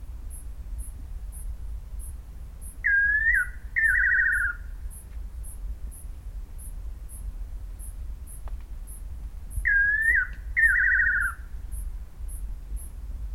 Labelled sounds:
Black-shouldered Nightjar (Caprimulgus nigriscapularis)
- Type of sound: song